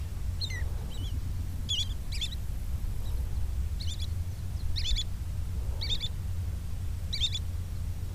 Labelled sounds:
American Golden Plover (Pluvialis dominica)
- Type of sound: flight call
- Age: adult
- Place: Ilha da Torotama, Rio Grande, Rio Grande do Sul, Brazil
- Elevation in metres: 0
- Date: 2022-01-23 17:22